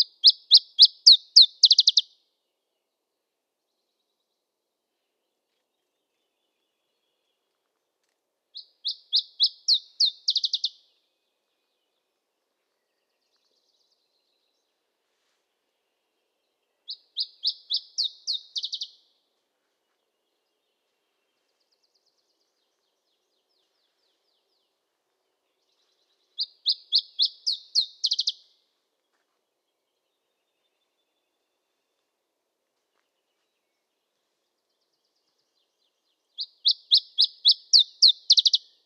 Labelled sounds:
Iberian Chiffchaff (Phylloscopus ibericus)
- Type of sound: song